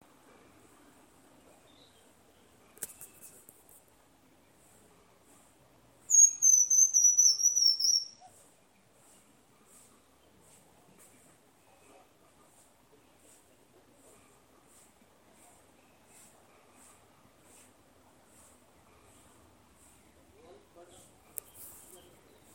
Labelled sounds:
Nepal Cupwing (Pnoepyga immaculata)
- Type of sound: call
- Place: Dehradun, Dehradun, Uttarakhand, India
- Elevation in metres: 650
- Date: 2015-11-22 11:00